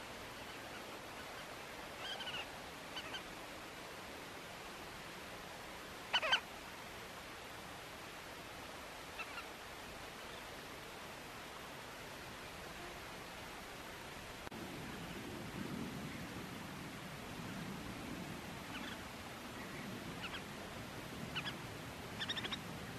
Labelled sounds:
Collared Pratincole (Glareola pratincola)